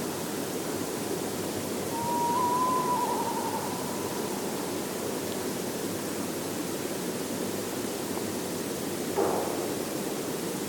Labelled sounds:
Tawny Owl (Strix aluco)
- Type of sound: song